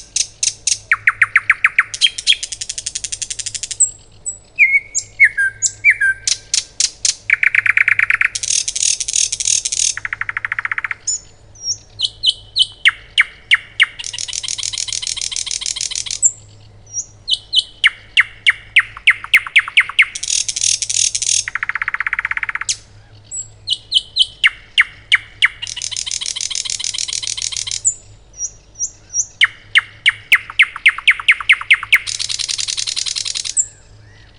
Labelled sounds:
Thrush Nightingale (Luscinia luscinia)
- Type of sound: song